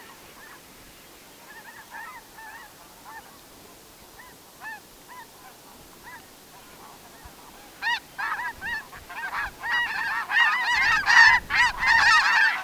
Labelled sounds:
Snow Goose (Anser caerulescens)